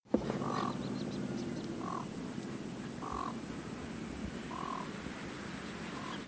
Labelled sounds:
Chinese Pond Heron (Ardeola bacchus)
- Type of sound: flight call
- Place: Hoi An, Quang Nam Province, Vietnam
- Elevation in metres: 10
- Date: 2012-12-15 10:00